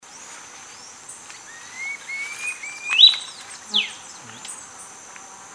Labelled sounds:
Pale-bellied Mourner (Rhytipterna immunda)
- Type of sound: song
- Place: Estrada Perdida, Parque Nacional do Viruá, Caracaraí, Roraima, Brazil
- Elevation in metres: 50
- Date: 2012-10-13 09:30